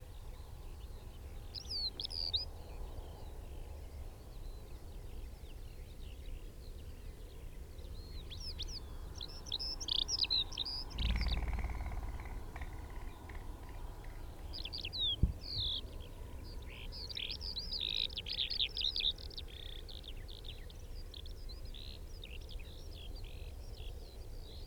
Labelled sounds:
Eurasian Skylark (Alauda arvensis)
- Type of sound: song
- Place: Ryedale District (near West Lutton), North Yorkshire, England, United Kingdom
- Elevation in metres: 110
- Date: 2016-06-07 06:37
- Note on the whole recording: Skylark song ... not filtered ... parabolic ... background noise ... bird singing on post